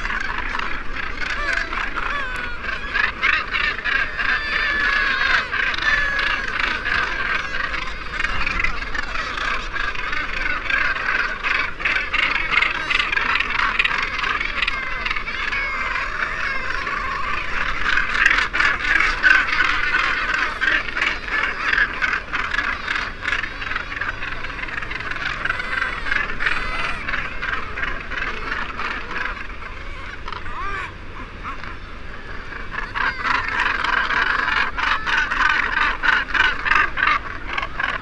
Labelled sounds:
Northern Gannet (Morus bassanus)